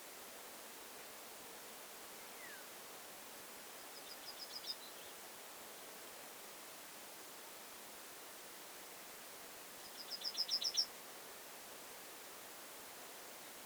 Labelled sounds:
Common Whitethroat (Curruca communis)
- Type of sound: song